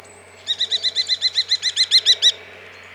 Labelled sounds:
Common Kestrel (Falco tinnunculus)
- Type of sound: call
- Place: Frankfurt am Main, Darmstadt, Hessen, Germany
- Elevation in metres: 190
- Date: 2020-10-13 11:00